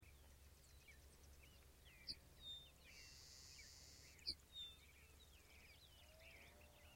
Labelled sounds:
Sierra Madre Sparrow (Xenospiza baileyi)
- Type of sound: song
- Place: Ejido Ojo de Agua del Cazador, KM85 Durango Highway, Durango, Mexico
- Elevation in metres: 2369
- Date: 2010-05-09